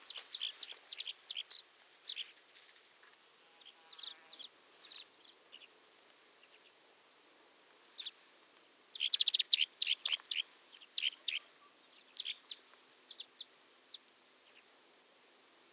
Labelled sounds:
Alpine Accentor (Prunella collaris)
- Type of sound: call, flight call
- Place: Arrondissement de Carpentras (near Bédoin), Vaucluse, Provence-Alpes-Côte d'Azur, France
- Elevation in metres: 1800
- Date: 2021-11-20 09:00